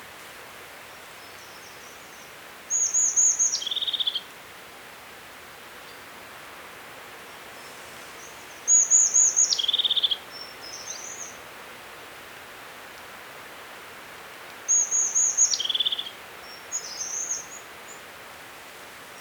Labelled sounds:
European Crested Tit (Lophophanes cristatus)
- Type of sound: call, song
- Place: Monte Gordo, Vila Real de Santo António, Faro, Portugal
- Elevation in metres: 0
- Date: 2019-02-28 16:46